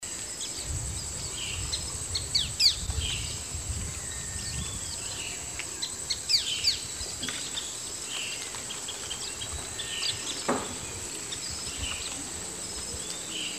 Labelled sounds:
Grey-capped Flycatcher (Myiozetetes granadensis)
- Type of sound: dawn vocalizations
- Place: Sacha Lodge, Sucumbios, Ecuador
- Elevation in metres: 250
- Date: 2007-02-20 06:15
- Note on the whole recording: Unseen, but about 4m up in Araceae edge to cocha. Sounds stereotyped, but not the same dawn song as I've heard elsewhere in western Amazonia